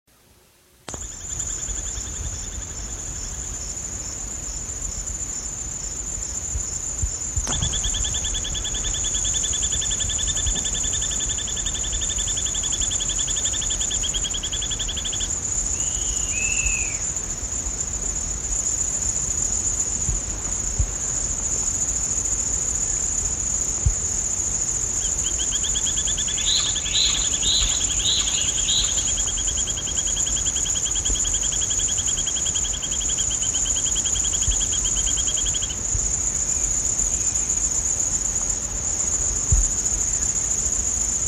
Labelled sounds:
Cinereous-breasted Spinetail (Synallaxis hypospodia)
- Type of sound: song
- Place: Heath River Wildlife Center, Rio Heath, La Paz, Bolivia
- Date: 2005-05-24 7:46